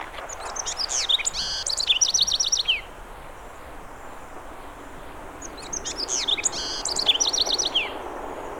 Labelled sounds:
House Wren (Troglodytes aedon)
- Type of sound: ID certainty 100%. (Archiv. tape 101 side B track 21 seq. A)